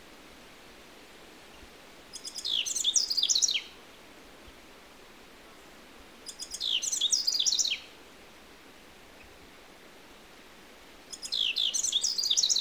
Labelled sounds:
House Wren (Troglodytes aedon)
- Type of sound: song